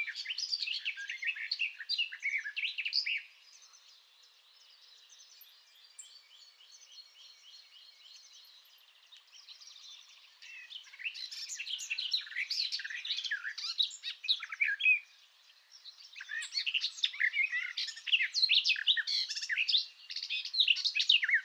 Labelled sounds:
Garden Warbler (Sylvia borin)
- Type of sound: song